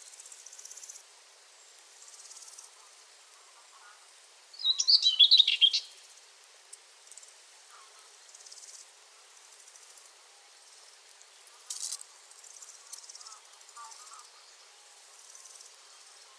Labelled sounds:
Common Whitethroat (Curruca communis)
- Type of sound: song